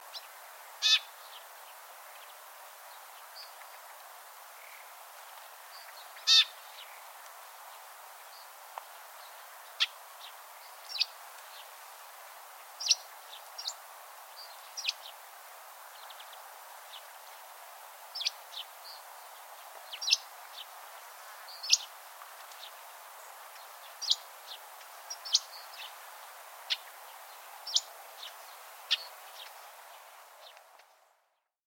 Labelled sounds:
Eurasian Tree Sparrow (Passer montanus)
- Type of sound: call
- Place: Ried bei Kerzers, See, Fribourg, Switzerland
- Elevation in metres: 440
- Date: 2017-08-01 08:00
- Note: various calls of adult bird